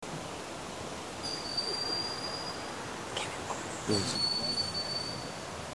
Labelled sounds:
Broad-winged Hawk (Buteo platypterus)
- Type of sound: call
- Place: Cuscatlan, El Salvador
- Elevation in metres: 900
- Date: 2016-12-27 10:00